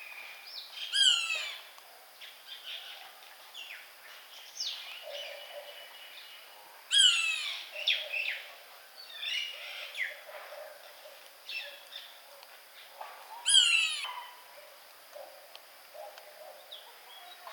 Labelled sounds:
Lesser Yellownape (Picus chlorolophus)
- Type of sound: call